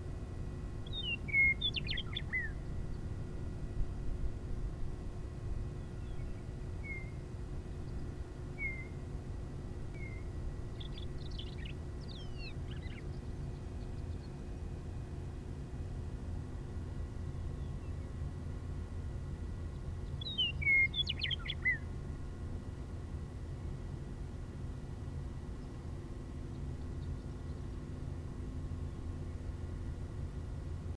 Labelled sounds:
Western Meadowlark (Sturnella neglecta)